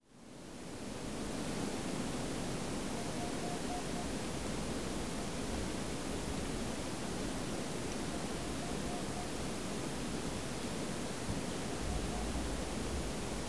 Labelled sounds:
Boreal Owl (Aegolius funereus)
- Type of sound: song
- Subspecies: funereus
- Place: Bosques de Plan, Huesca, Aragón, Spain
- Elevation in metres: 1700
- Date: 2021-05-29 23:00
- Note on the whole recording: Noise-reduction -20db Normalized -15db